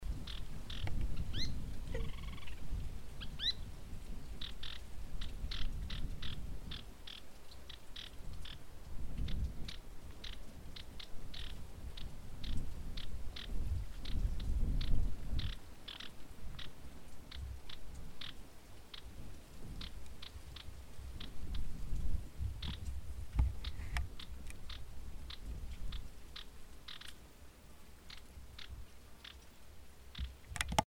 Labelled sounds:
Azara's Spinetail (Synallaxis azarae)
- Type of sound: song
- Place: Chachapoyas, Amazonas, Peru
- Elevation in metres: 2500
- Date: 2016-11-13 10:30